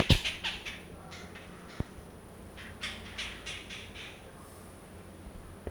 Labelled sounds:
Seychelles Bulbul (Hypsipetes crassirostris)
- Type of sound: call
- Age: adult
- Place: La Passe, La Digue, Seychelles
- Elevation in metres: 20
- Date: 2022-02-20 16:30